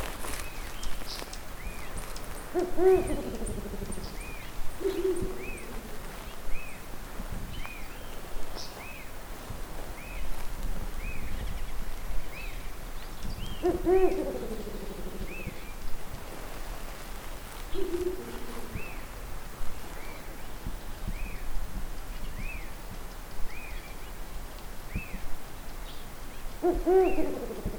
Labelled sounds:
Lesser Horned Owl (Bubo magellanicus)
- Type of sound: song